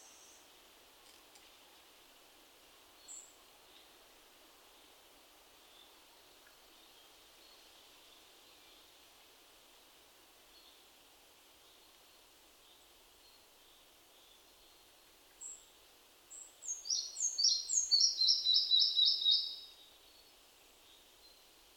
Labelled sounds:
Red-breasted Flycatcher (Ficedula parva)
- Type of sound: song